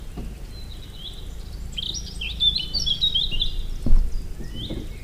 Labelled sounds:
Eurasian Blackcap (Sylvia atricapilla)
- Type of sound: call
- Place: Poelhuis Boerderijcamping (near Winterswijk Meddo), Winterswijk, Gelderland, Netherlands
- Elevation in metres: 30
- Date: 2022-05-04 08:23